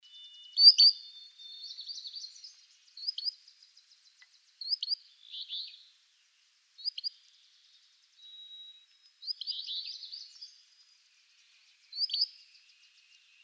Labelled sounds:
Solitary Sandpiper (Tringa solitaria)
- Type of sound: call
- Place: Luyben Mainline Access Road, Liard Highway, British Columbia, Canada
- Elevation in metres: 600
- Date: 2014-06-16 06:10
- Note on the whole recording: pair around pool, soft contact calls, presumably on territory; interval shortened at 0:55